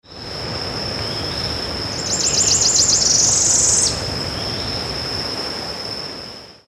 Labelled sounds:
Tropical Parula (Setophaga pitiayumi)
- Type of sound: song
- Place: Jujuy: PN Calilegua: Aguas Negras, Argentina
- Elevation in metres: 600
- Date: 2000-02-08 09:00
- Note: Tape ref. A 620